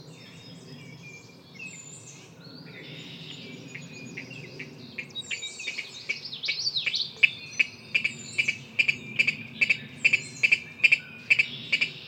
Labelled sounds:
Virginia Rail (Rallus limicola)
- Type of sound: call
- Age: adult
- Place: Cow Path Lane, Hollis, Hillsborough County, New Hampshire, United States
- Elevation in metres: 90
- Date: 2021-05-28 06:30